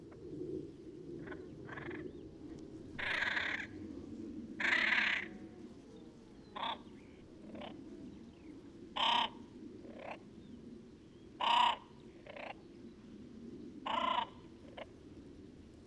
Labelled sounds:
Great Crested Grebe (Podiceps cristatus)
- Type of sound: song
- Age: adult
- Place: Broadland District (near Horning), Norfolk, England, United Kingdom
- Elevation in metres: 0
- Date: 2023-02-19 13:00